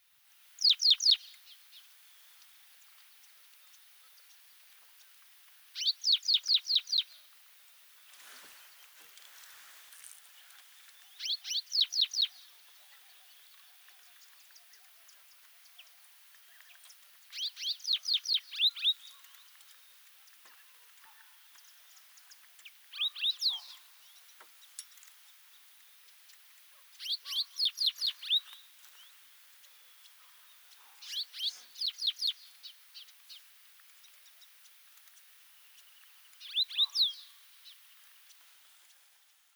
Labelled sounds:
African Pied Wagtail (Motacilla aguimp)
- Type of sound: song
- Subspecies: vidua
- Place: Wassadou, Tambacounda, Senegal
- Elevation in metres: 10
- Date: 2018-02-24 08:30